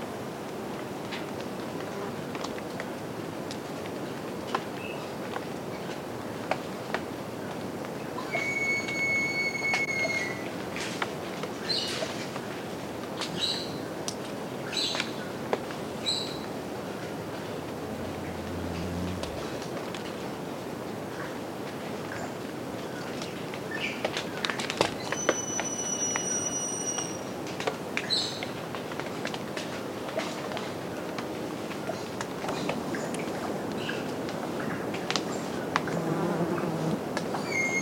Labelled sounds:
Red-bellied Grackle (Hypopyrrhus pyrohypogaster)